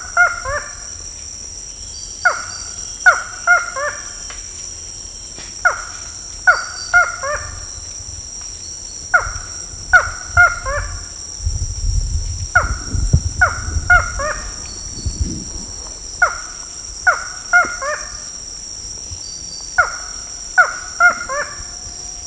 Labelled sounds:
Cryptic Forest Falcon (Micrastur mintoni)
- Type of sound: song